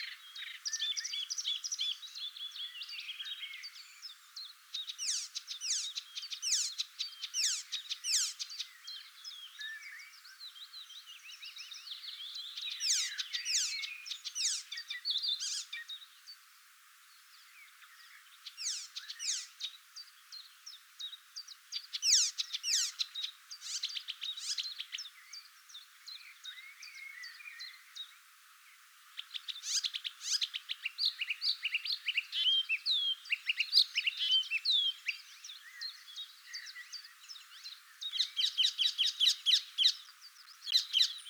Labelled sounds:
Icterine Warbler (Hippolais icterina)
- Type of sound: song